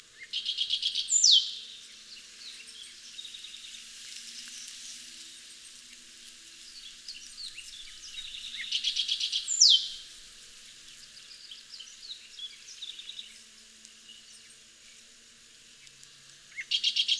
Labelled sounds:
Spotted Towhee (Pipilo maculatus)
- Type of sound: song
- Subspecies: macronyx
- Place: Parque las maravillas, Topilejo, Mexico
- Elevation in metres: 2900
- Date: 2018-06-10 09:30